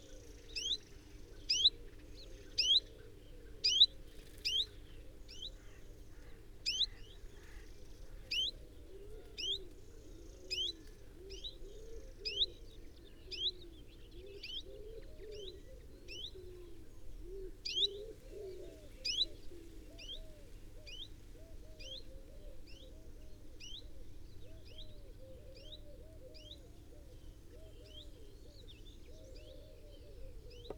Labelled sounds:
Common Chiffchaff (Phylloscopus collybita)
- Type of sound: call